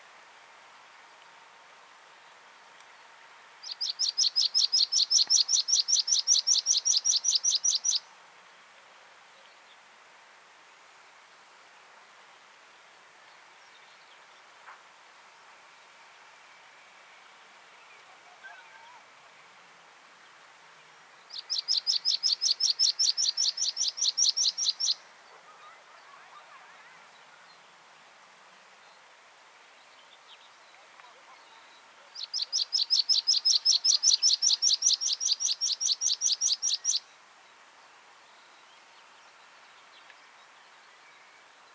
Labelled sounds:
Meadow Pipit (Anthus pratensis)
- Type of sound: song